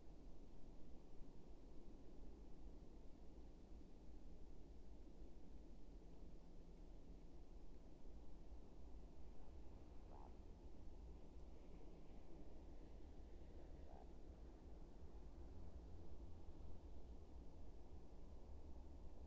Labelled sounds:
Great Grey Owl (Strix nebulosa)
- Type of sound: song